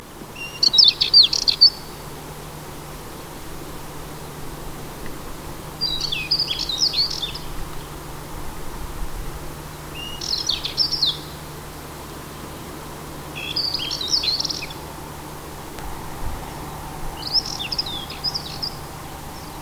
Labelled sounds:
Spectacled Warbler (Curruca conspicillata)
- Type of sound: song
- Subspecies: orbitalis
- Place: Morro Jable, Fuerteventura, Canary Island, Spain
- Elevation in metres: 0
- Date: 2011-01-06 07:00